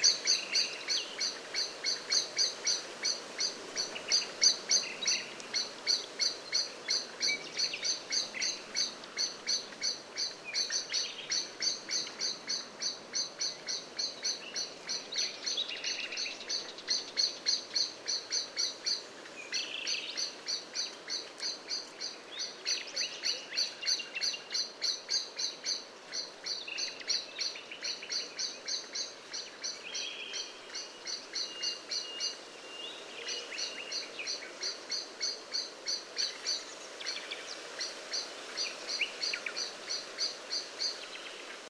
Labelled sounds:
Common Blackbird (Turdus merula)
- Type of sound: call